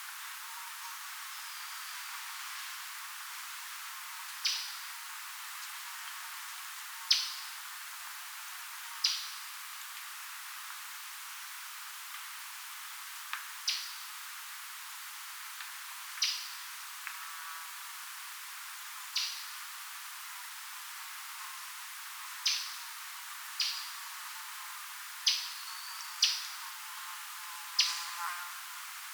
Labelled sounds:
Evergreen Forest Warbler (Bradypterus lopezi)
- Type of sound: call